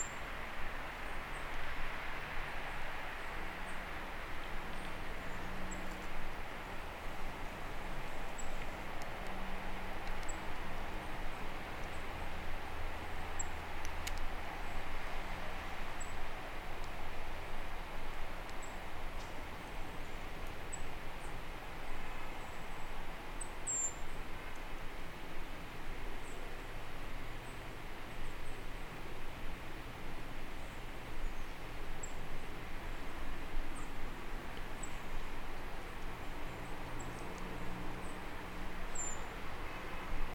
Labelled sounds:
Brown Creeper (Certhia americana)
- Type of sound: call